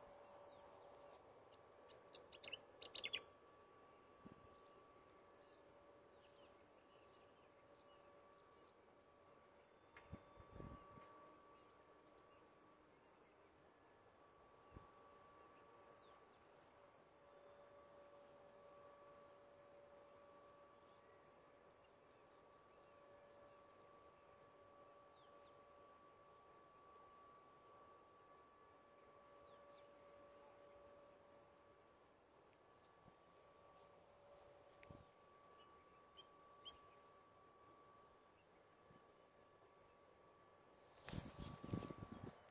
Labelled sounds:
Striated Grassbird (Megalurus palustris)